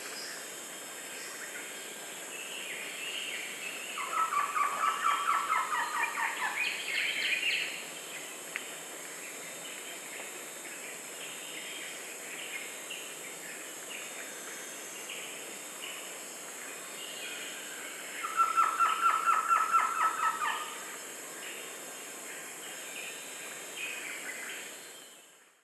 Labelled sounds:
Diard's Trogon (Harpactes diardii)
- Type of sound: song